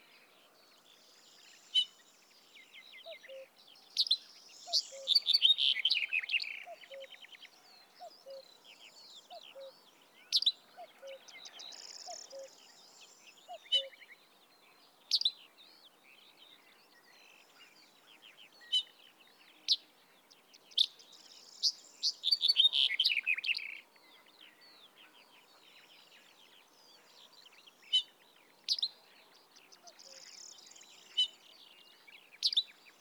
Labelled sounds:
Black-headed Bunting (Emberiza melanocephala)